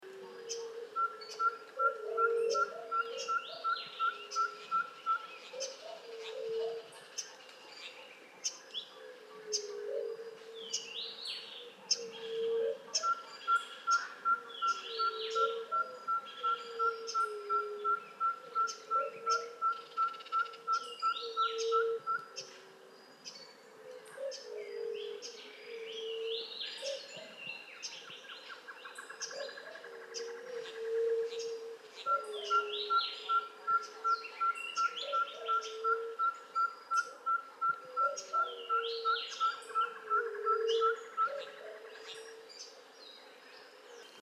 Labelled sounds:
Colima Pygmy Owl (Glaucidium palmarum)
- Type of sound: song
- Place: Panuco Road, Sinaloa, Mexico
- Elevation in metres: 600
- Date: 2019-04-23 06:47